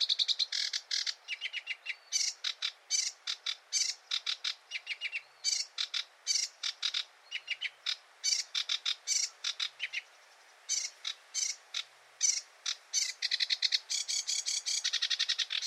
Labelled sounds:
Sedge Warbler (Acrocephalus schoenobaenus)
- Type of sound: song